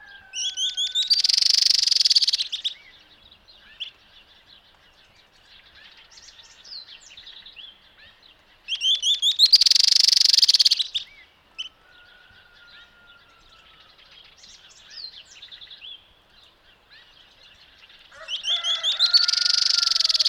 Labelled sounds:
Dark-bellied Cinclodes (Cinclodes patagonicus)
- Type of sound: song